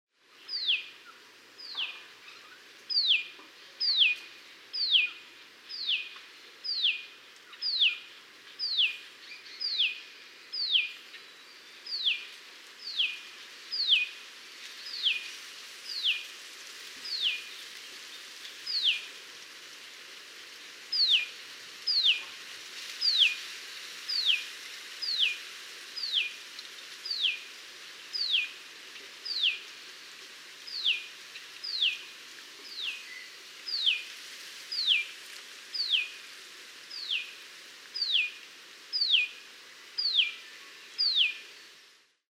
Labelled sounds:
Common Tailorbird (Orthotomus sutorius)
- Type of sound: call
- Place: Thattekad--The Hornbill Camp, Ernakulam County, Kerala, India
- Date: 2017-04-11 13:00
- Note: In humid semi-open area next to a lake. Oriental Magpie-Robin??